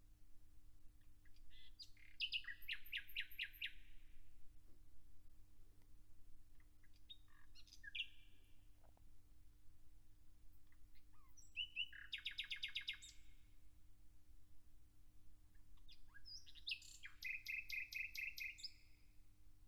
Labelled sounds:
Common Nightingale (Luscinia megarhynchos)
- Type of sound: song